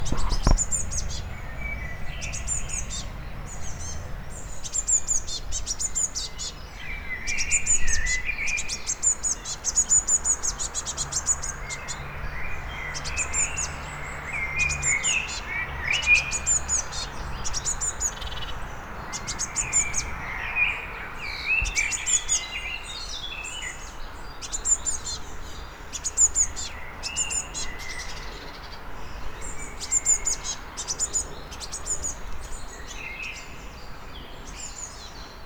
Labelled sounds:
Eurasian Blue Tit (Cyanistes caeruleus)
- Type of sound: begging call
- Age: juvenile
- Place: Kreisfreie Stadt Speyer (near Speyer), Karlsruhe, Rheinland-Pfalz, Germany
- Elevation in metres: 110
- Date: 2022-05-22 9:35